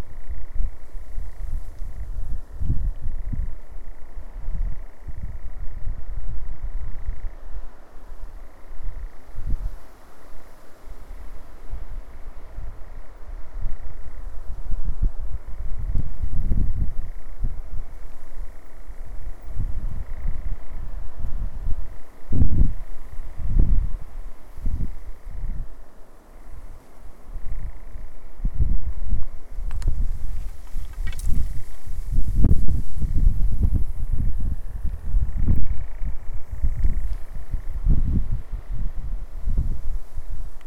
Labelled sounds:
European Nightjar (Caprimulgus europaeus)
- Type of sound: song